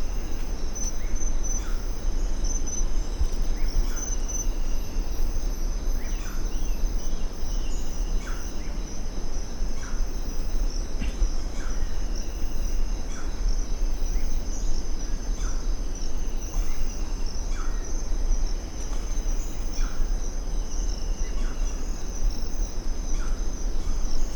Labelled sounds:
Stresemann's Bristlefront (Merulaxis stresemanni)
- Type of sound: call